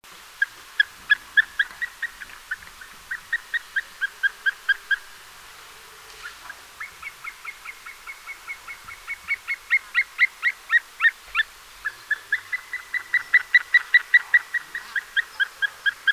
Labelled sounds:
White-tailed Eagle (Haliaeetus albicilla)
- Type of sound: flight call
- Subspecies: albicilla
- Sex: female, male
- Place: Krynica Morska (near Nowa Karczma), Nowy Dwór Gdański County, Pomeranian Voivodeship, Poland
- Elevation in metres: 10
- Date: 2013-09-06 10:52
- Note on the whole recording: Beginning distance about 200m (relative loudness c. 50m) - longest distance 800m (relative loudness 200m). Some delays couted of, heavy cleaned from car noise